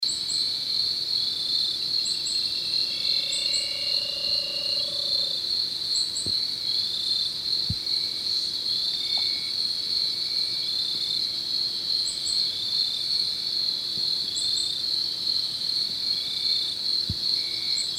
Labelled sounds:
West Peruvian Screech Owl (Megascops roboratus)
- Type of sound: song
- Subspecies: roboratus
- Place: Zamora-Chinchipe: between Chito and Laurel, Ecuador
- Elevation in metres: 1340
- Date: 2004-02-13 02:40